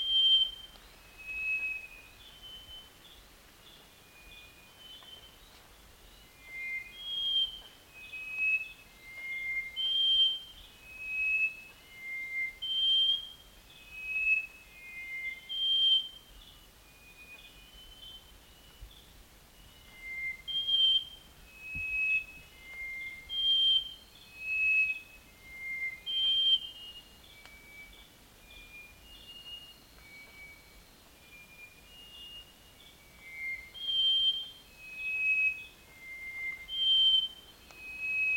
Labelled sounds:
Chestnut-breasted Wren (Cyphorhinus thoracicus)
- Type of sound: song